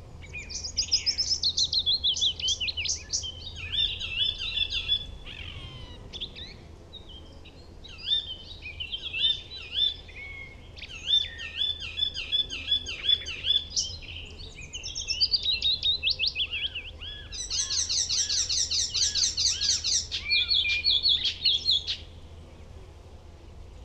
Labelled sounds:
Icterine Warbler (Hippolais icterina)
- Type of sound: song